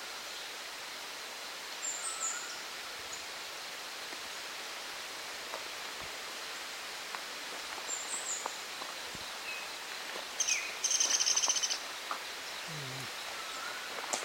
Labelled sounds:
Sunda Pygmy Woodpecker (Yungipicus moluccensis)
- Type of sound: song